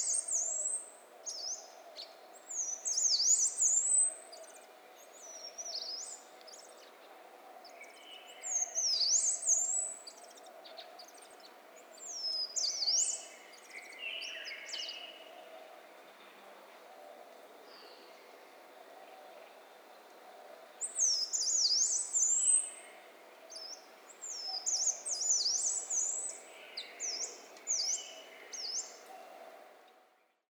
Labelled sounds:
Yellow-browed Warbler (Phylloscopus inornatus)